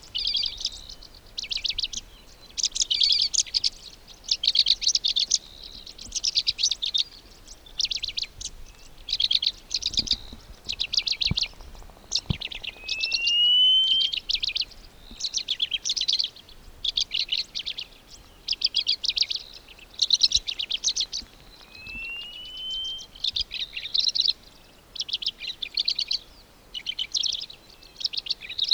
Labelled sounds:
Melodious Lark (Mirafra cheniana)